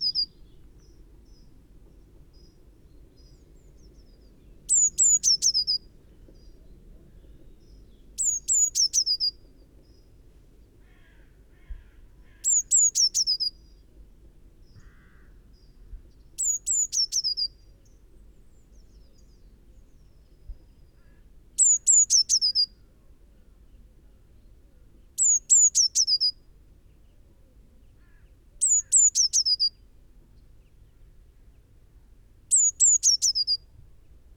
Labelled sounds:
Eurasian Blue Tit (Cyanistes caeruleus)
- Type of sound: call